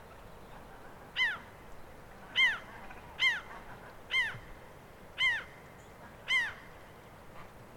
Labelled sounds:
Common Gull (Larus canus)
- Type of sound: call
- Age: adult
- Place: Kinloch, Isle of Rum, Scotland, United Kingdom
- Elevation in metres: 10
- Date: 2021-04-04 10:07